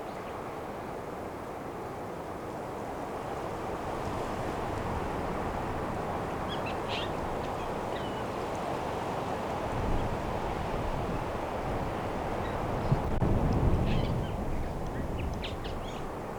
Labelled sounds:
Siberian Jay (Perisoreus infaustus)